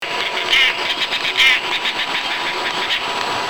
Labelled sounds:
Oriental Dollarbird (Eurystomus orientalis)
- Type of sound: song
- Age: adult
- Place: Hkamti (near Minsin), Hkamti, Sagaing Region, Myanmar
- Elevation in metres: 160
- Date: 2012-02-27 15:00